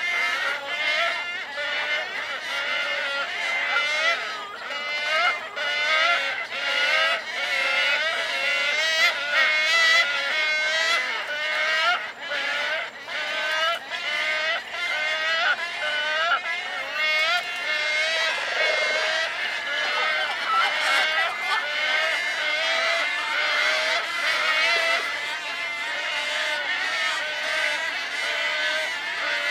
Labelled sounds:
Wood Stork (Mycteria americana)
- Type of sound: begging call